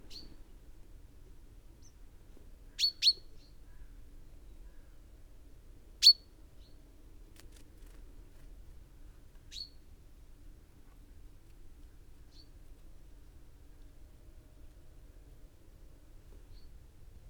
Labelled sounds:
Common Chaffinch (Fringilla coelebs)
- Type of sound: call
- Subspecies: coelebs
- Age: adult
- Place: Ryedale Disrict, (near Helperthorpe), North Yorkshire, England, United Kingdom
- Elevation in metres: 80
- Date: 2021-01-23 09:35